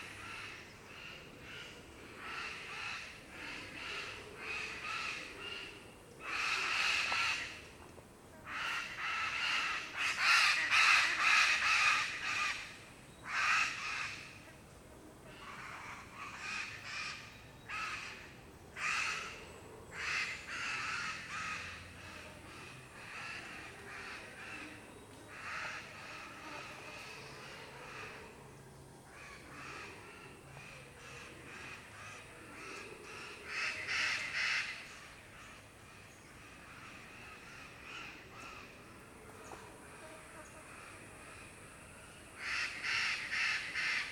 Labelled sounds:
Chestnut-fronted Macaw (Ara severus)